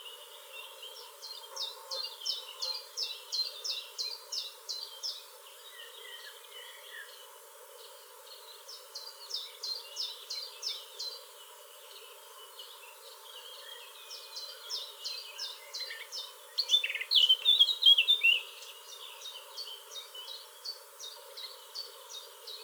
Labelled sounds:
Common Chiffchaff (Phylloscopus collybita)
- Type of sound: song
- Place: Bobingen / Schwettinger -in Bayern, Germany
- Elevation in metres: 516
- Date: 2020-05-27